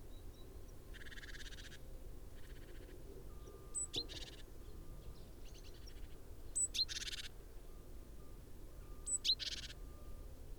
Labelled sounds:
Great Tit (Parus major)
- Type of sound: call